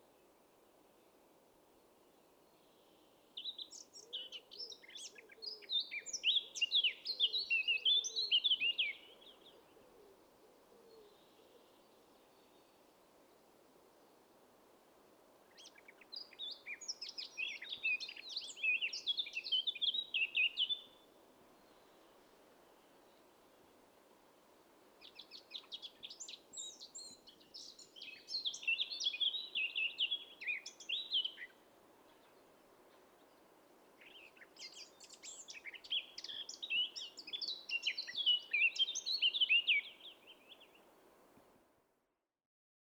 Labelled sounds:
Eurasian Blackcap (Sylvia atricapilla)
- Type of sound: song